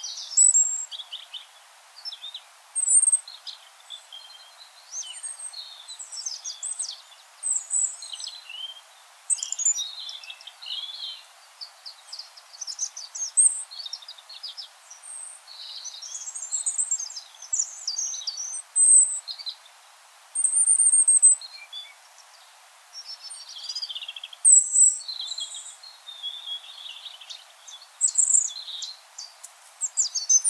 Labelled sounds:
European Robin (Erithacus rubecula)